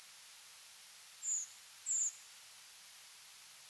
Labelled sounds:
Redwing (Turdus iliacus)
- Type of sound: nocturnal flight call
- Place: Châlons-en-Champagne, Marne, Grand Est, France
- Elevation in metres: 80
- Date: 2020-11-03 03:00